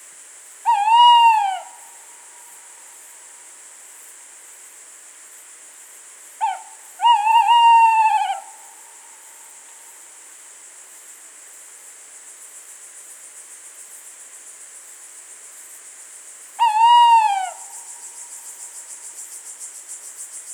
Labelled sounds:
Tawny Owl (Strix aluco)